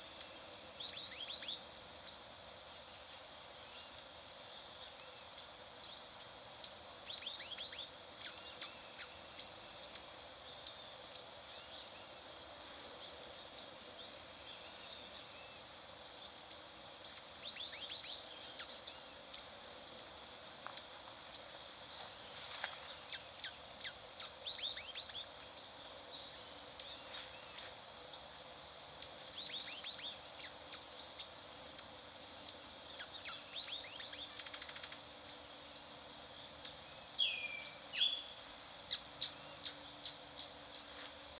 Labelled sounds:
Saw-billed Hermit (Ramphodon naevius)
- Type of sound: song